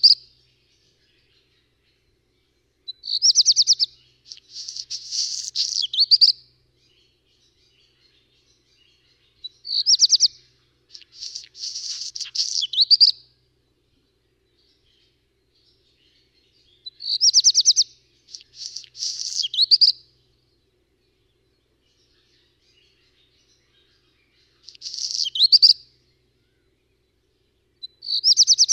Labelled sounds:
Black Redstart (Phoenicurus ochruros)
- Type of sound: song